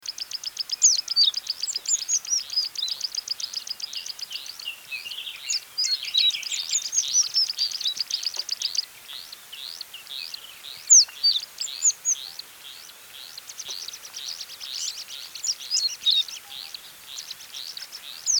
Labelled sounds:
Short-winged Cisticola (Cisticola brachypterus)
- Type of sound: song
- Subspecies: katonae
- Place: Arusha National Park, road to Momela Lakes, Arumeru, Arusha Region, Tanzania
- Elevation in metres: 1500
- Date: 2017-11-09 09:52
- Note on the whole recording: Singing on top of small bush in mostly grassland habitat. Same bird as XC449706, but song in background more